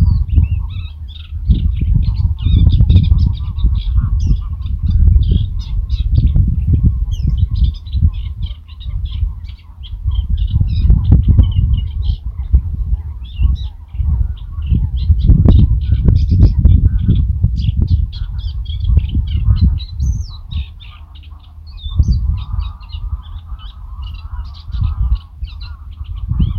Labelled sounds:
Moustached Warbler (Acrocephalus melanopogon)
- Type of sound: song